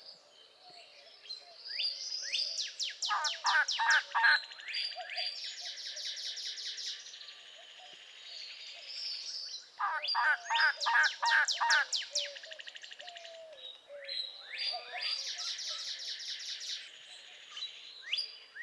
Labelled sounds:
Elegant Trogon (Trogon elegans)
- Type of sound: song